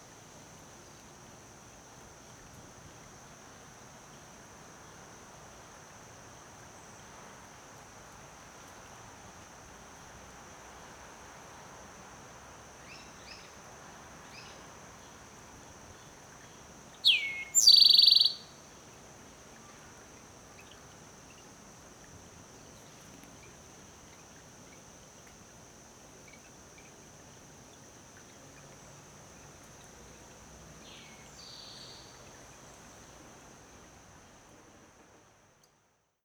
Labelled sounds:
Eastern Towhee (Pipilo erythrophthalmus)
- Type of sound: song